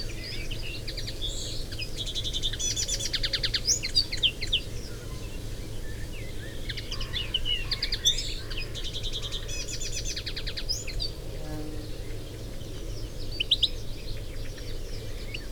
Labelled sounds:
Common Linnet (Linaria cannabina)
- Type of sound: song